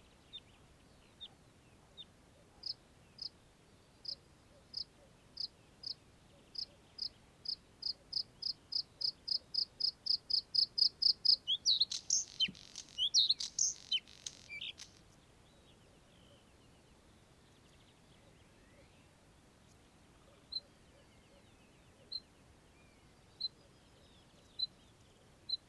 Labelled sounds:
Bluethroat (Luscinia svecica)
- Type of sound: song